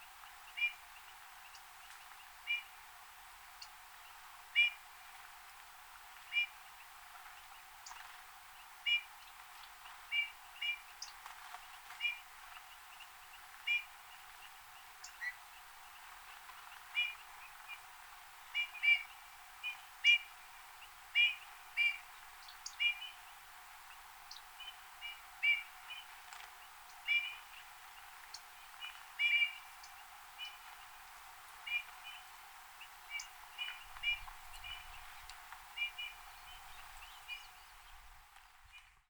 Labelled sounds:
Eurasian Bullfinch (Pyrrhula pyrrhula)
- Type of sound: call